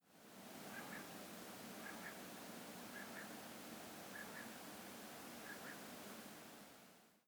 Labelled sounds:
Common Quail (Coturnix coturnix)
- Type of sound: flight call, nocturnal flight call
- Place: Tychy Hetmańska (near Tychy), Tychy, śląskie, Poland
- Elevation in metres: 260
- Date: 2020-05-25 02:02